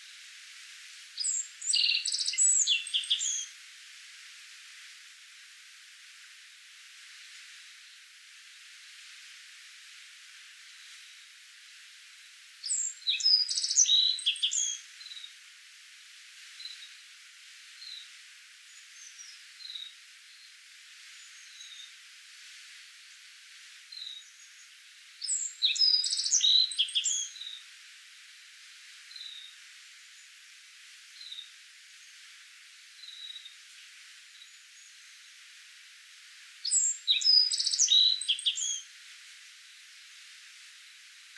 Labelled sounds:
Black-faced Bunting (Emberiza spodocephala)
- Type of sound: song